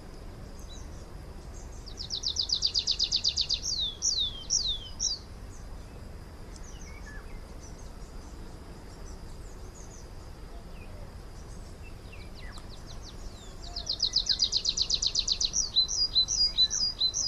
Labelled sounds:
Tree Pipit (Anthus trivialis)
- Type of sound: song